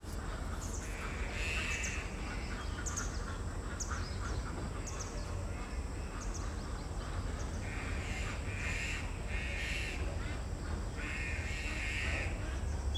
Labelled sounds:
Black-collared Starling (Gracupica nigricollis)
- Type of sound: alarm call, call
- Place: Datong Village, Meilan District, Haikou, Hainan, China
- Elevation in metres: 10
- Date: 2022-10-28 7:23